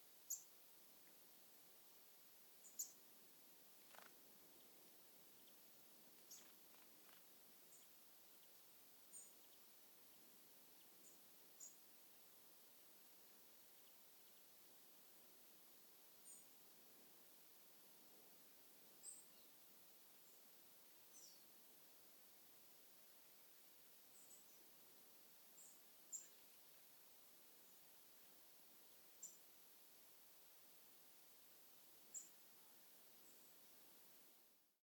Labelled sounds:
European Robin (Erithacus rubecula)
- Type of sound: call